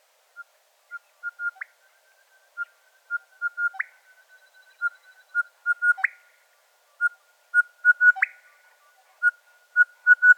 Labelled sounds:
Crested Bellbird (Oreoica gutturalis)
- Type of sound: song